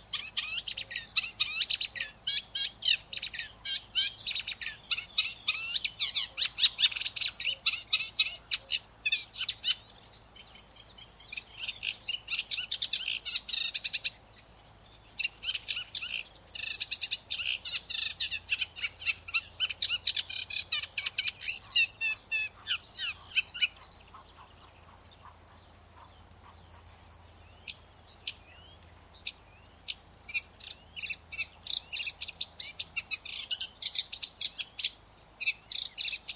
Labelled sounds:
Eurasian Reed Warbler (Acrocephalus scirpaceus)
- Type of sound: song